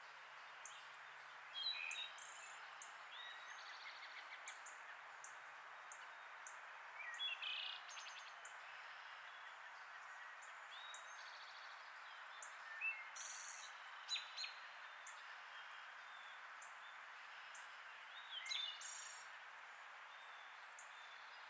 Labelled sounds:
Wood Thrush (Hylocichla mustelina)
- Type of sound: song